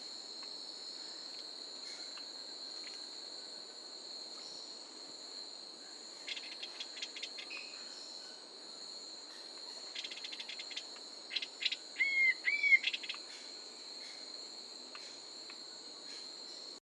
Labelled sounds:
Short-tailed Babbler (Pellorneum malaccense)